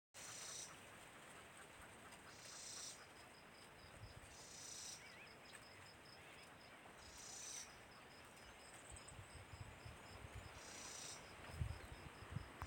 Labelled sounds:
Winding Cisticola (Cisticola marginatus)
- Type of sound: call
- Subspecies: nyansae
- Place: Osoit, oloitoktok, Kenya
- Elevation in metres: 1400
- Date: 2020-02-04